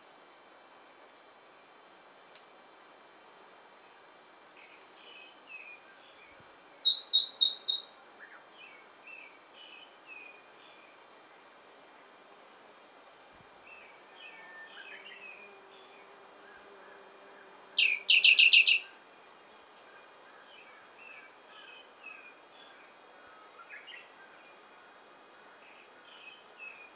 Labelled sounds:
Siberian Blue Robin (Larvivora cyane)
- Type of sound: song